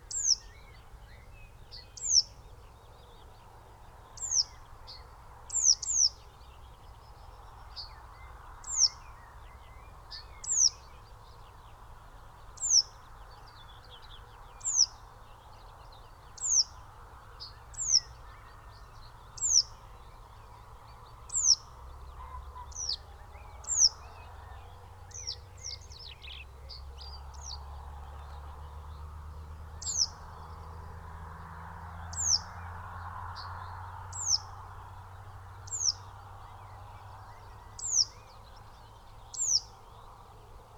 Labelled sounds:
Western Yellow Wagtail (Motacilla flava)